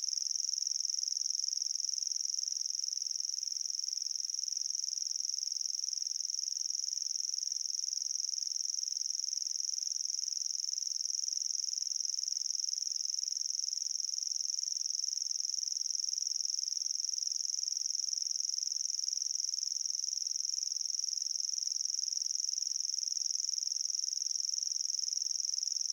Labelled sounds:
Common Grasshopper Warbler (Locustella naevia)
- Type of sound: song